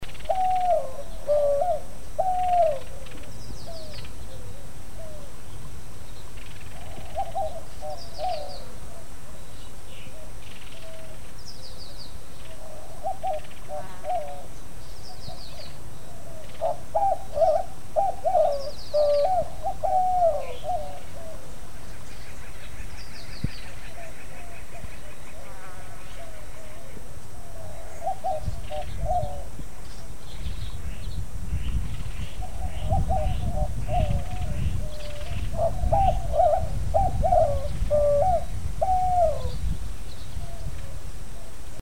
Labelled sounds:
White-winged Dove (Zenaida asiatica)
- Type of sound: song
- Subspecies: mearnsi
- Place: Todos Santos, Baja Sur, Mexico
- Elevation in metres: 10
- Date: 2007-03-14 16:45